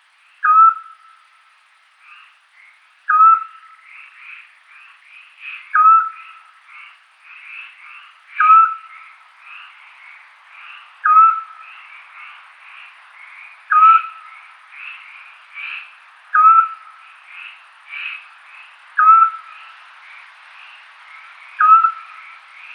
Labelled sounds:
Eurasian Scops Owl (Otus scops)
- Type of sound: song